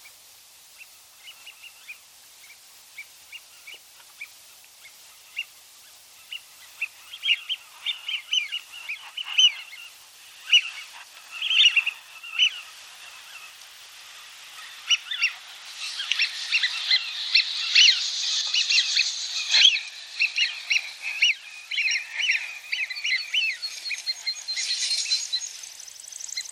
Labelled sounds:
Eurasian Wigeon (Mareca penelope)
- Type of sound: flight call
- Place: Ringhals udde, Värö, Sweden
- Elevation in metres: 10
- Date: 2024-03-31 11:00